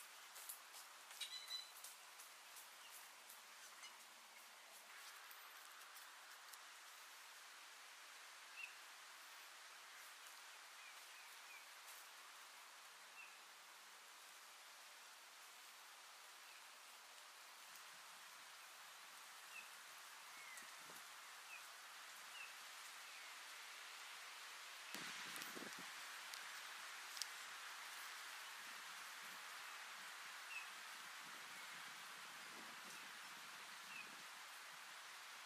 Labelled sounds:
Spot-breasted Oriole (Icterus pectoralis)